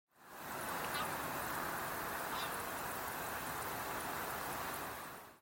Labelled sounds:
Grey Heron (Ardea cinerea)
- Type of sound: flight call
- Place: Litoral de Moledo, Caminha, Viana do Castelo, Portugal
- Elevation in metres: 10
- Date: 2021-09-19 09:49